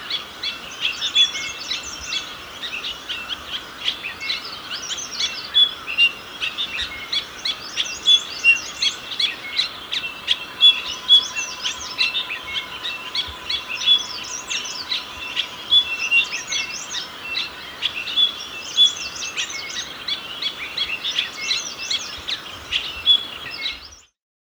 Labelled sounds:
Black Bulbul (Hypsipetes leucocephalus)